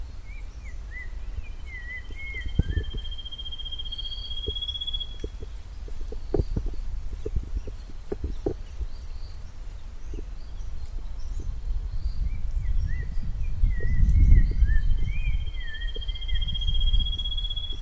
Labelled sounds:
Trilling Cisticola (Cisticola woosnami)
- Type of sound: call
- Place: Mutinondo Wilderness area, Northern Province, Zambia
- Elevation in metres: 1500
- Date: 2016-03-27 10:30